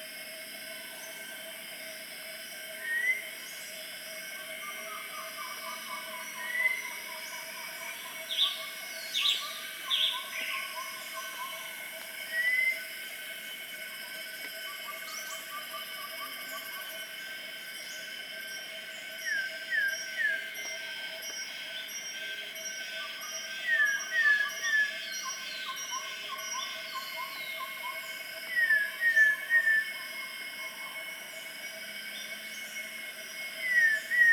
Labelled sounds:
Rufous-tailed Shama (Copsychus pyrropygus)
- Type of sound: song